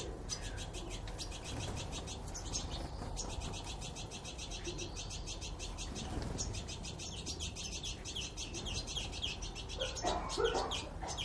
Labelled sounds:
European Goldfinch (Carduelis carduelis)